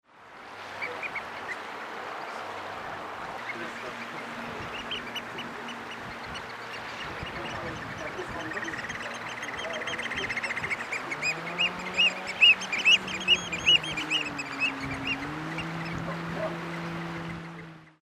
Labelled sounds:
Eurasian Oystercatcher (Haematopus ostralegus)
- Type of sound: call
- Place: Dawlish Warren National Nature Reserve, Devon, United Kingdom
- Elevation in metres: 0
- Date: 2016-07-31 18:30
- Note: habitat: beach behaviour: group of 40-50 birds resting on the sand